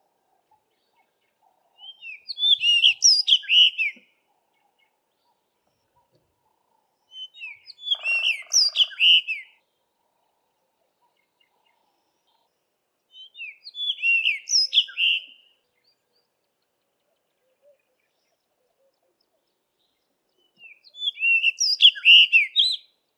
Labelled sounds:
Cape Rock Thrush (Monticola rupestris)
- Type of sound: song
- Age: adult
- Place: Makana Local Municipality (near Glen Ambrose), Western District, Eastern Cape, South Africa
- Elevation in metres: 400
- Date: 2020-12-13 10:00
- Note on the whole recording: Bird heard calling from a small wooded valley in early summer. A Cardinal Woodpecker can clearly be heard drumming and calling briefly once in this sound clip